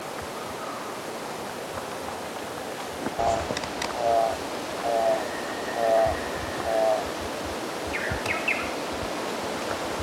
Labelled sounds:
Spot-billed Toucanet (Selenidera maculirostris)
- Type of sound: song
- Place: Intervales National Park, Sao Paulo, Brazil
- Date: 2004-08-06 09:30
- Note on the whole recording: ID certainty 100%. (Archiv. tape 332 side A track 7 seq. A)